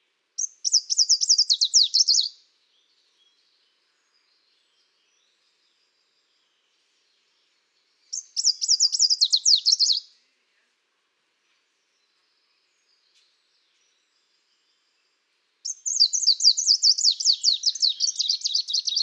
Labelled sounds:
Greenish Warbler (Phylloscopus trochiloides)
- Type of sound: song